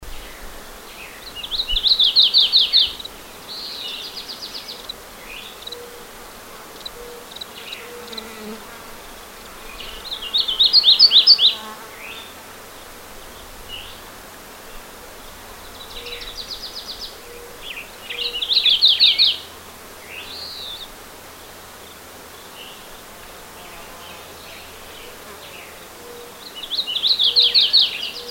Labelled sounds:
Painted Whitestart (Myioborus pictus)
- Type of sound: song
- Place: Pigeon Spring, Slate Creek Divide, Maricopa County, Arizona, United States
- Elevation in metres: 1800
- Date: 2014-06-07 07:51